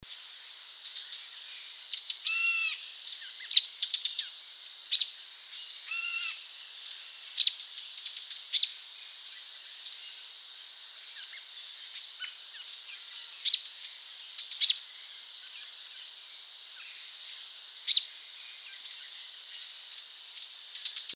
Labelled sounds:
White-tailed Nuthatch (Sitta himalayensis)
- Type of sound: call
- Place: Yongkala Highway at 2200m, Bhutan
- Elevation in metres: 2200
- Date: 2019-11-16 11:33